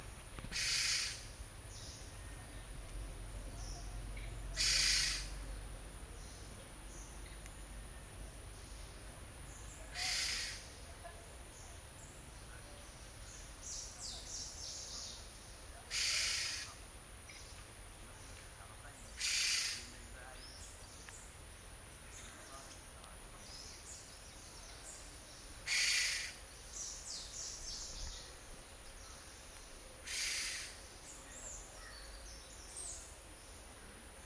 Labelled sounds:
Indian Golden Oriole (Oriolus kundoo)
- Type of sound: call
- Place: Thiruvananthapuram, Thiruvananthapuram, Kerala, India
- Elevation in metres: 30
- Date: 2015-11-11 09:30